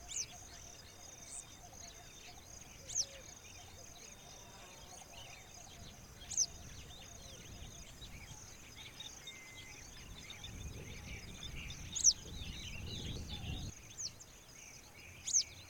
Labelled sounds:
Western Yellow Wagtail (Motacilla flava)
- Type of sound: call
- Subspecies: iberiae
- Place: Kataba1 (near Guirio), Bignona, Région de Ziguinchor, Senegal
- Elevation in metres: 0
- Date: 2023-12-11 10:00
- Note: Calling while feeding. +6dB